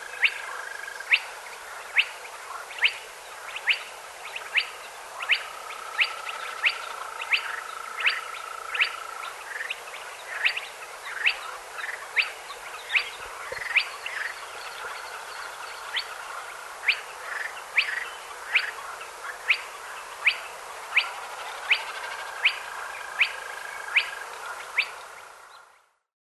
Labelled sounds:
Spotted Crake (Porzana porzana)
- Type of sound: call